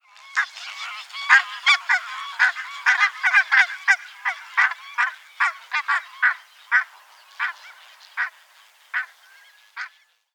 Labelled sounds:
Barnacle Goose (Branta leucopsis)
- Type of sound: flight call
- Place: Herøy, Nordland, Norway
- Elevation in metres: 0
- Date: 2015-05-20 06:30